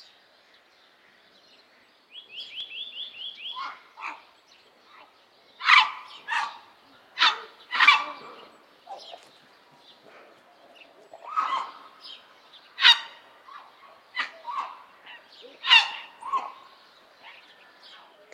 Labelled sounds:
Grey Heron (Ardea cinerea)
- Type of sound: call